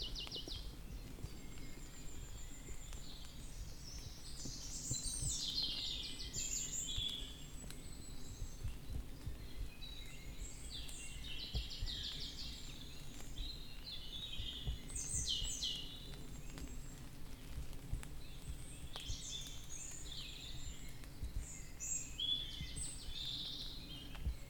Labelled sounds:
Marsh Tit (Poecile palustris)
- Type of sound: song
- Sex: male
- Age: adult
- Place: Arrondissement de Quimper (near Scaër), Finistere, Brittany, France
- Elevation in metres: 180
- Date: 2023-04-28 08:15